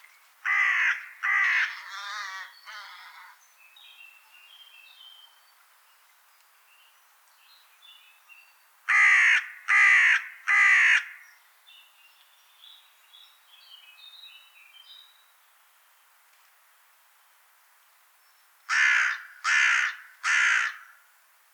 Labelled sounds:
Carrion Crow (Corvus corone)
- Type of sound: call
- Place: Hagenheim Wald N, Bavaria (near Hofstetten), Landsberg/L. Oberbayern, Bayern, Germany
- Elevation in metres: 700
- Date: 2017-07-07 05:30
- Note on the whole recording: two Crows at the edge of the wood answer each other and make interesting soft louds ("Knapsen"<) like Northern Ravens, maybe instrumental (with their bil)l, maybe vocal